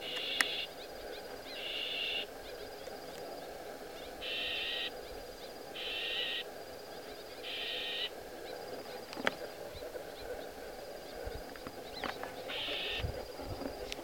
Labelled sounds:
Indian Grassbird (Graminicola bengalensis)
- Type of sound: call
- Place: Kumguri, Barpeta, Assam, India
- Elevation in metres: 60
- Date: 2017-01-29 10:26